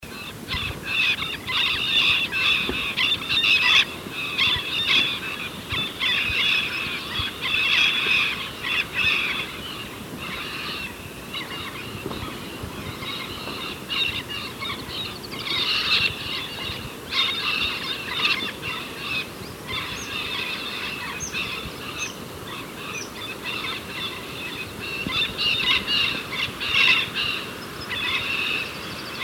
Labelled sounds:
Golden-plumed Parakeet (Leptosittaca branickii)
- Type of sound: call
- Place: Loja: Cerro Acanamá, Ecuador
- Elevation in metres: 3100
- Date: 1990-09-07